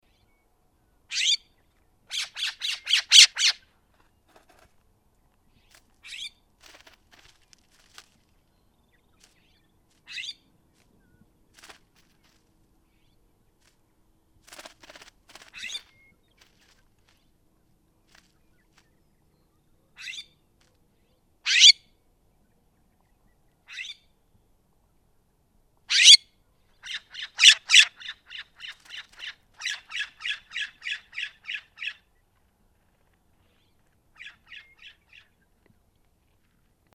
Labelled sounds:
Woodhouse's Scrub Jay (Aphelocoma woodhouseii)
- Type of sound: call
- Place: Cherokee Creek, at the Little Snake River, Moffat Co., Colorado, United States
- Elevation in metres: 1870
- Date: 2012-05-12 07:15
- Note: natural vocalization; calls from a pair of birds in sparse juniper forest, the single calls mostly given while perched, and the series of calls mostly given in flight